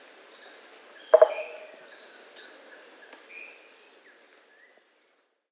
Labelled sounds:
Pale-billed Woodpecker (Campephilus guatemalensis)
- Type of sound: drumming
- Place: San Jose, Costa Rica
- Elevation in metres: 180
- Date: 2022-04-09 07:00